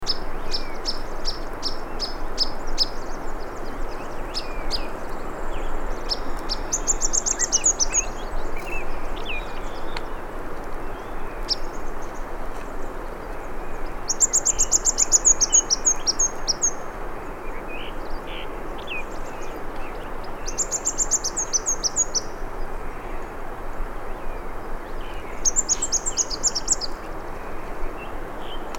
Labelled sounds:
Fire-tailed Sunbird (Aethopyga ignicauda)
- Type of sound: male calls and song
- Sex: male
- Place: Sela Pass, Arunachal Pradesh, India
- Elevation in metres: 3900
- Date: 2012-04-19 07:10
- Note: Male calling then singing from top of small coniferous trees on steep slope. Probably same individual as on XC100849